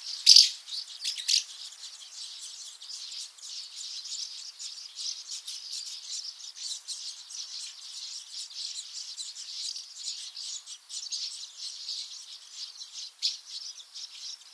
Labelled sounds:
Common House Martin (Delichon urbicum)